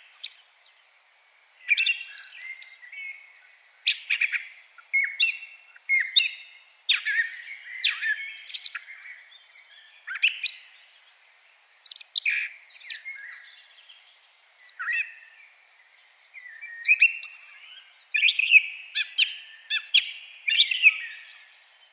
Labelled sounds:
Song Thrush (Turdus philomelos)